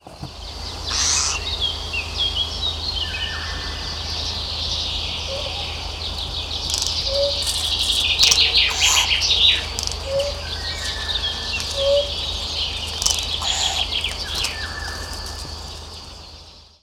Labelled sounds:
Eurasian Hoopoe (Upupa epops)
- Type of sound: alarm call, call, song
- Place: Gmina Kadzidło (near Karaska), ostrołęcki, Mazowieckie, Poland
- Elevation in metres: 120
- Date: 2021-06-07 07:00